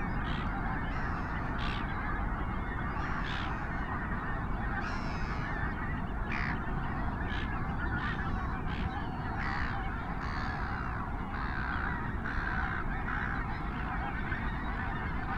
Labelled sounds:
Pink-footed Goose (Anser brachyrhynchus)